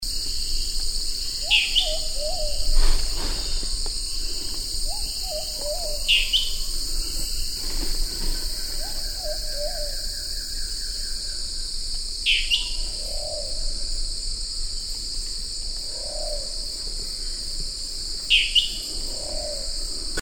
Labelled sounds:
Dwarf Tyrant-Manakin (Tyranneutes stolzmanni)
- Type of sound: song
- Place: Rio Javarí, AM. Reserva Natural Palmarí, Brazil
- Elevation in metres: 80
- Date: 2003-09-18 17:21